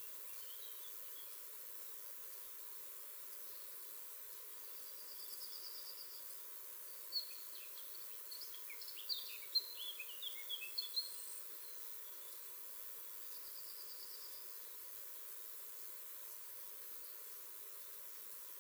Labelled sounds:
Eurasian Blackcap (Sylvia atricapilla)
- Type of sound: song